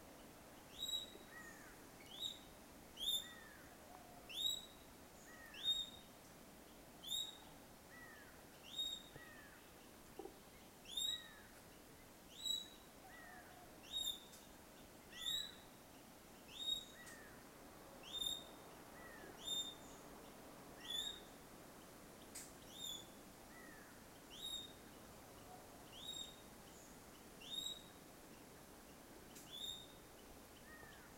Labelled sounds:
Olivaceous Woodcreeper (Sittasomus griseicapillus)
- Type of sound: call